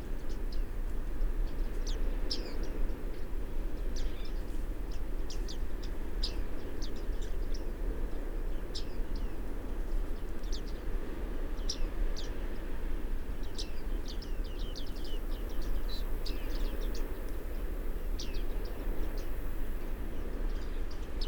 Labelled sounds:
Bearded Reedling (Panurus biarmicus)
- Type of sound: call